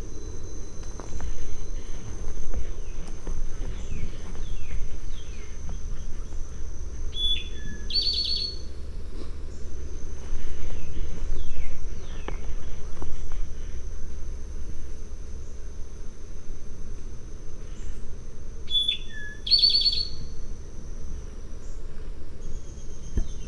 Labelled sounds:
Eastern Towhee (Pipilo erythrophthalmus)
- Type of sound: song